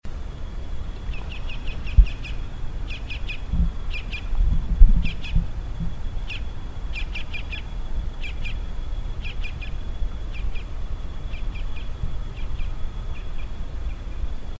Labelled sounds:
Campo Flicker (Colaptes campestris)
- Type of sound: call
- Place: Itapeva, São Paulo, Brazil
- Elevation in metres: 650
- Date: 2011-06-30 07:00
- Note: FNJV 30212